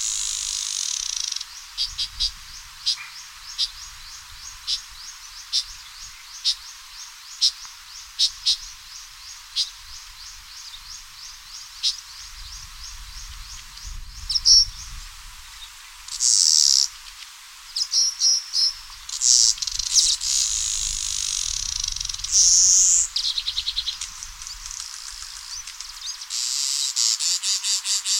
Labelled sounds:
Southern Masked Weaver (Ploceus velatus)
- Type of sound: song